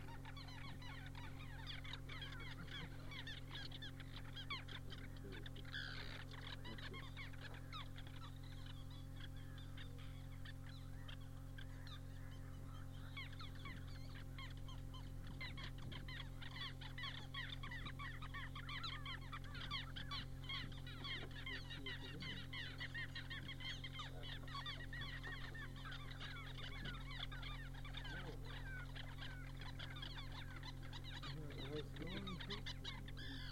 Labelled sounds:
Little Gull (Hydrocoloeus minutus)
- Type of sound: call
- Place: Muyezersky District, Republic of Karelia, Russian Federation
- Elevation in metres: 130
- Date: 1996-06-12 07:30
- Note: Small colony